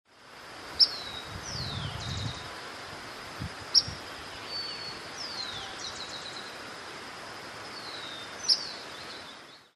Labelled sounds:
Black Phoebe (Sayornis nigricans)
- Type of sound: song
- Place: Finca El Cristal, Cajanuma, Loja, Ecuador
- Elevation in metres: 2000
- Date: 2017-05-19 10:00